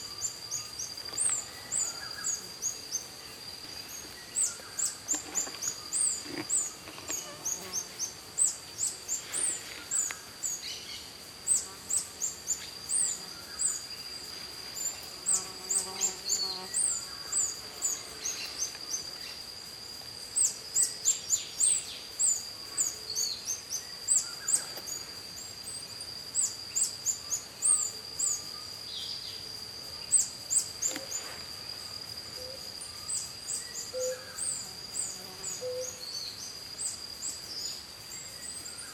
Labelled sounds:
Reddish Hermit (Phaethornis ruber)
- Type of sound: song